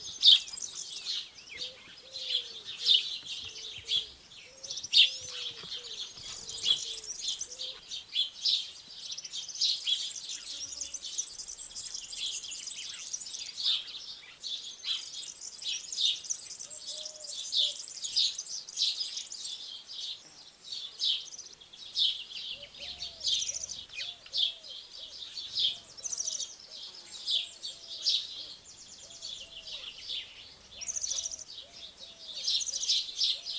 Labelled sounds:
House Sparrow (Passer domesticus)